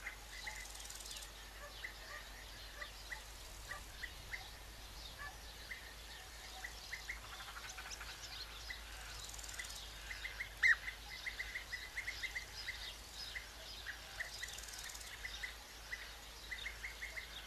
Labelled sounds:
European Bee-eater (Merops apiaster)